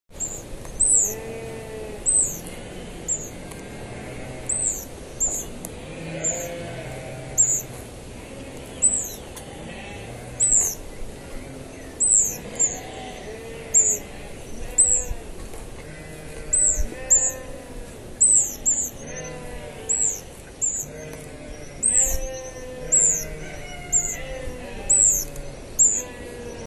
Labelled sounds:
Variegated Flycatcher (Empidonomus varius)
- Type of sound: song
- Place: Alrededores Paso Centurión, Cerro Largo, Uruguay
- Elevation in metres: 70
- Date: 2015-11-02 07:30